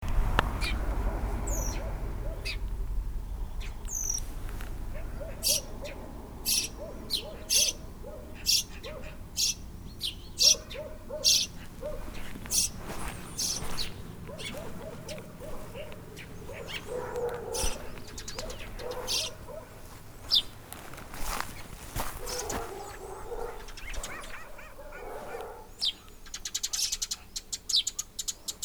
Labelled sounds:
Eurasian Tree Sparrow (Passer montanus)
- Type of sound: alarm call, call, song
- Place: Kilemarskiy rayon, Respublika Mariy El, Russian Federation
- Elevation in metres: 100
- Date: 2016-04-02 08:00